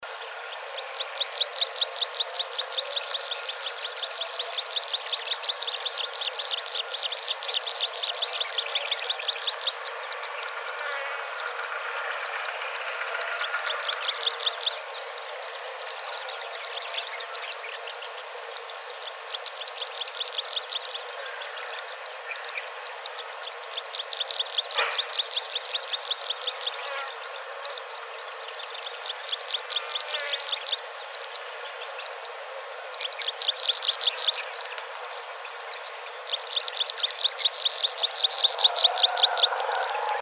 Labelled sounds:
Plain Prinia (Prinia inornata)
- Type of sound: call, song
- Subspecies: herberti
- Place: Phnom Krom Marsh, nr Siem Reap, Cambodia
- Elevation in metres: 10
- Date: 2013-03-13 06:30